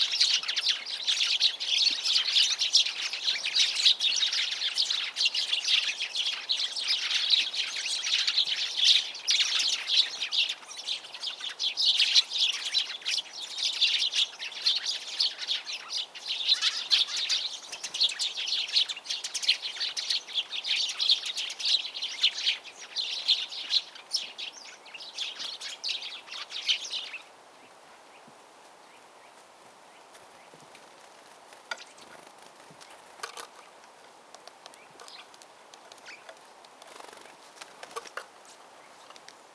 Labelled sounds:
Eurasian Tree Sparrow (Passer montanus)
- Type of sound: call